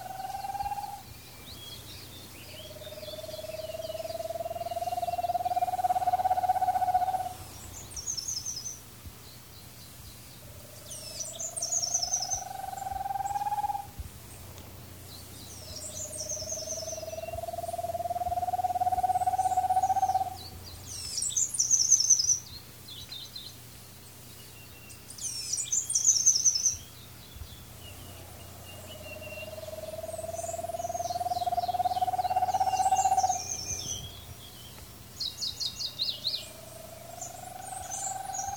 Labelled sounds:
Undulated Antpitta (Grallaria squamigera)
- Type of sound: song